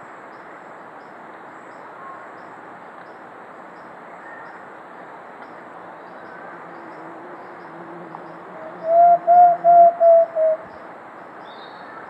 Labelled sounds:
Thrush-like Antpitta (Myrmothera campanisona)